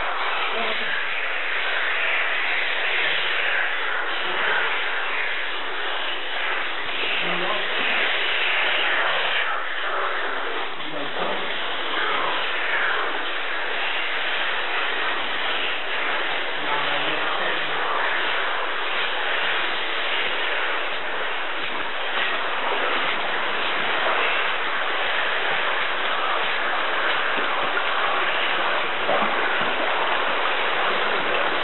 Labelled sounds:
Oilbird (Steatornis caripensis)
- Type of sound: song